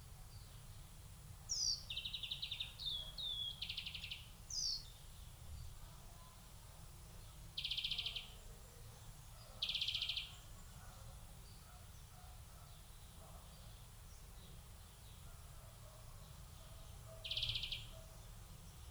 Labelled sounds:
European Greenfinch (Chloris chloris)
- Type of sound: song